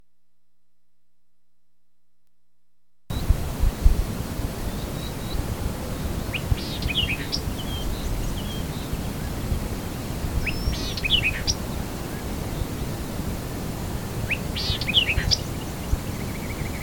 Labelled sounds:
White-eyed Vireo (Vireo griseus)
- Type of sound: song
- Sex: male
- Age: adult
- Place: Sandia, Jim Wells County, Texas, United States
- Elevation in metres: 20
- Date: 1999-04-10 09:30
- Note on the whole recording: Recording made for class project TAMUCC